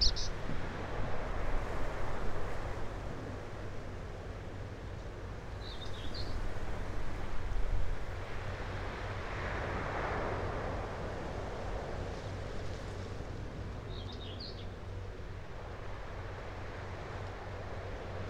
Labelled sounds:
Common Whitethroat (Curruca communis)